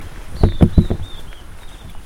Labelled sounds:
Grey-breasted Flycatcher (Lathrotriccus griseipectus)
- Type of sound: song
- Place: Reserva Jorupe, Urraca Lodge and surroundings, Macara, Loja, Ecuador
- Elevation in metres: 650
- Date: 2020-02-08 15:47